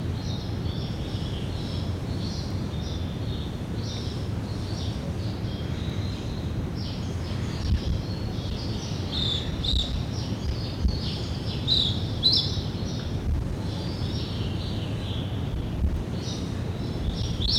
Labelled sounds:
Micronesian Myzomela (Myzomela rubratra)
- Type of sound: dawn chorus
- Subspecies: rubratra
- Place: Pacific Tree Lodge, Mangroves, Kosrae, Federated States of Micronesia, Micronesia
- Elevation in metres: 5
- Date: 2008-10-08 5:15